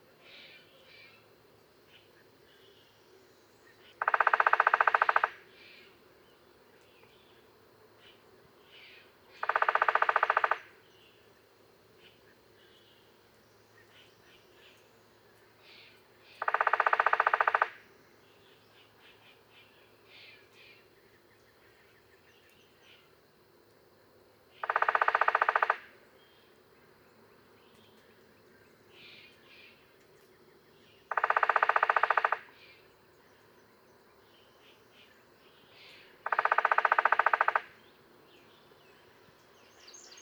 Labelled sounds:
Downy Woodpecker (Dryobates pubescens)
- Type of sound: drumming